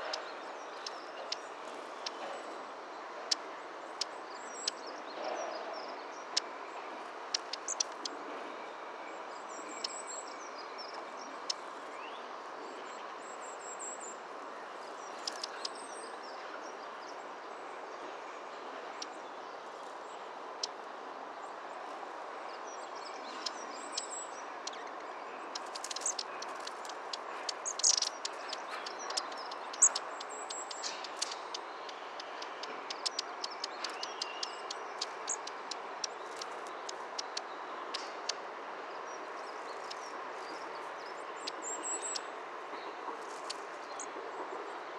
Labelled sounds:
Long-tailed Tit (Aegithalos caudatus)
- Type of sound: call